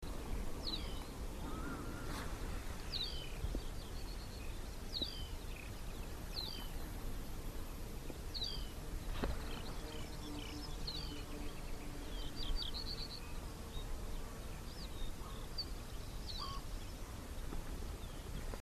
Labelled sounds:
Tawny Pipit (Anthus campestris)
- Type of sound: flight song
- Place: Planalto da Mourela, Montalegre, Vila Real, Portugal
- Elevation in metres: 1300
- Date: 2019-06-15 15:06